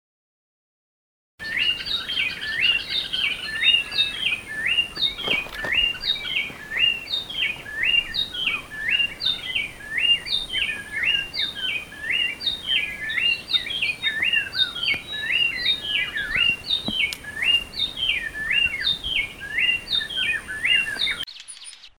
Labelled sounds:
Oriole Warbler (Hypergerus atriceps)
- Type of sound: song
- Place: Mole National Park, Ghana
- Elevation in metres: 460
- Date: 2014-03-29 08:05